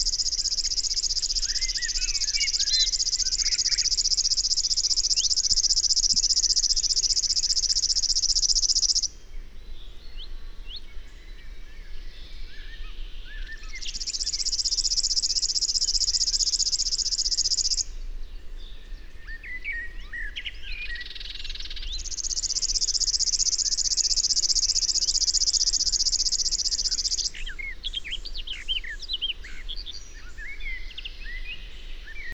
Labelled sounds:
River Warbler (Locustella fluviatilis)
- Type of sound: song